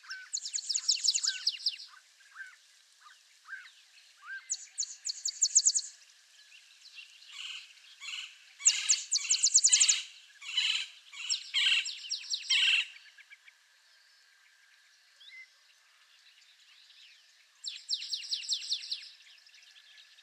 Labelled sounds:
Canyon Towhee (Melozone fusca)
- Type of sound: song